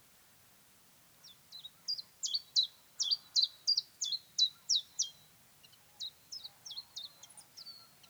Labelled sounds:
Common Chiffchaff (Phylloscopus collybita)
- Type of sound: song
- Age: adult
- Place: Baix Ebre (near Riumar), Tarragona, Catalunya, Spain
- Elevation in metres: 0
- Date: 2024-02-18 11:00